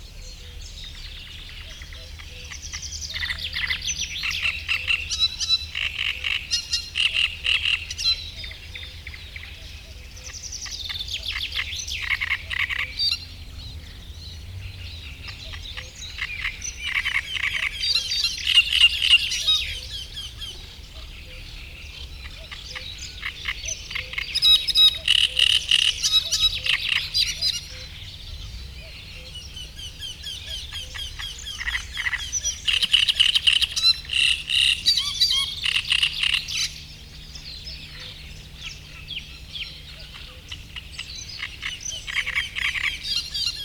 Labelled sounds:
Great Reed Warbler (Acrocephalus arundinaceus)
- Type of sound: song